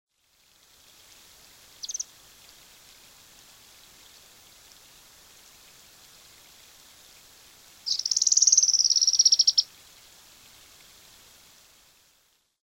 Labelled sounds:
Olrog's Cinclodes (Cinclodes olrogi)
- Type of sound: call, song
- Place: Rio Achala (Parque Nacional Quebrada del Condorito), provincia de Cordoba, Argentina
- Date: 2007-05-31